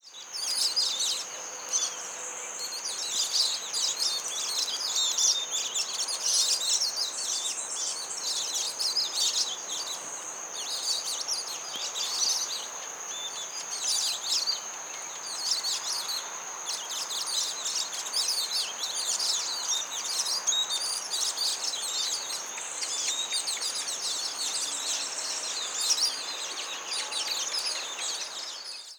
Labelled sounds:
Reunion Grey White-eye (Zosterops borbonicus)
- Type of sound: call
- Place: Etang du Gol, Saint-Louis, Reunion Island, France
- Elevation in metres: 10
- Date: 2017-09-26 18:20